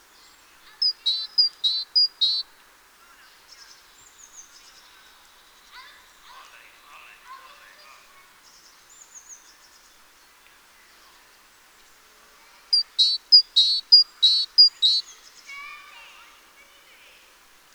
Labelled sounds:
Great Tit (Parus major)
- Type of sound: song